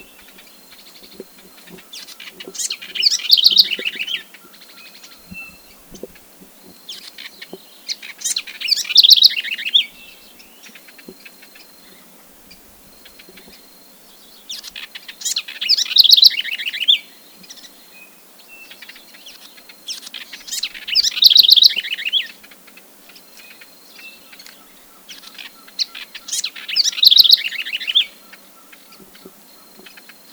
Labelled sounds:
House Wren (Troglodytes aedon)
- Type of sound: song